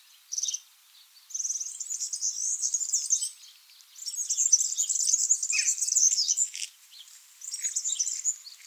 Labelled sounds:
European Serin (Serinus serinus)
- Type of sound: song
- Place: Heidelberg, Karlsruhe, Baden-Württemberg, Germany
- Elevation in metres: 110
- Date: 2022-03-27 08:41